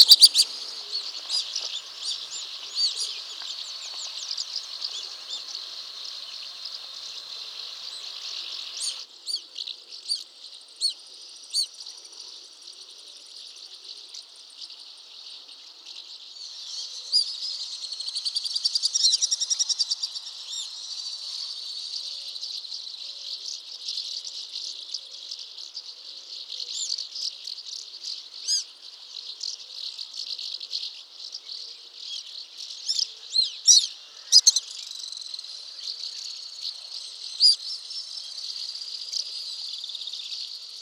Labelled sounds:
Alpine Swift (Tachymarptis melba)